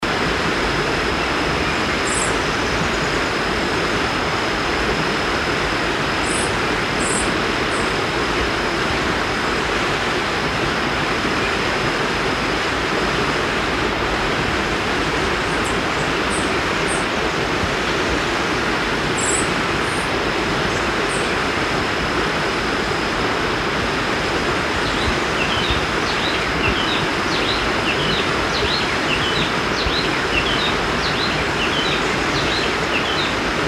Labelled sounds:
Yellow-whiskered Bush Tanager (Chlorospingus parvirostris)
- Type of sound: call
- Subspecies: huallagae
- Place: Zamora-Chinchipe: near Panguri, Ecuador
- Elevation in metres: 1700
- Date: 2006-09-25 13:30